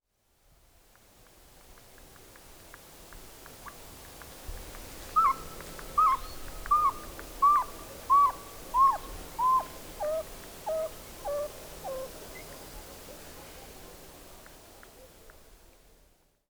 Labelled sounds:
Moustached Turca (Pteroptochos megapodius)
- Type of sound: call
- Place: Mahuida - Sendero Guayacan, Chile
- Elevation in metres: 1000
- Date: 2024-04-08 10:00